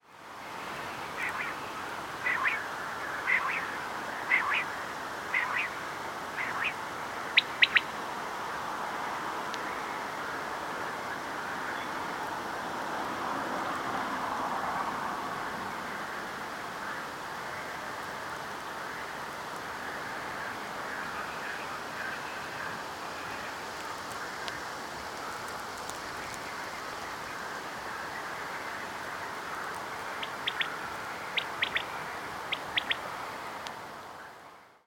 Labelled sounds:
Common Quail (Coturnix coturnix)
- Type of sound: call, flight call, nocturnal flight call
- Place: Arrondissement Halle-Vilvoorde (near Linkebeek), Vlaams-Brabant, Vlaams Gewest, Belgium
- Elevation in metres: 40
- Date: 2023-05-20 02:50